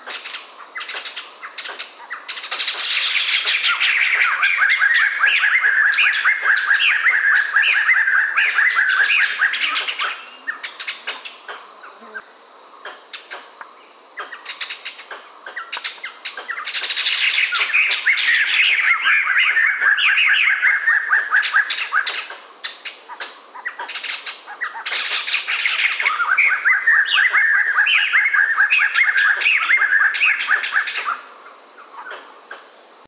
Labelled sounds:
Black-hooded Laughingthrush (Garrulax milleti)
- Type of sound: call